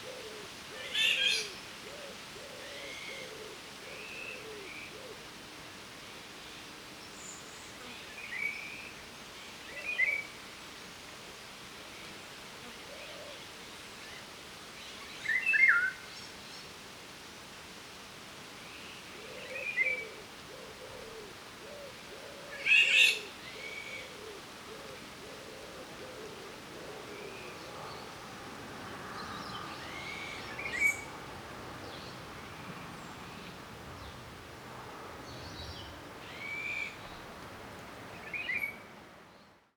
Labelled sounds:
Eurasian Golden Oriole (Oriolus oriolus)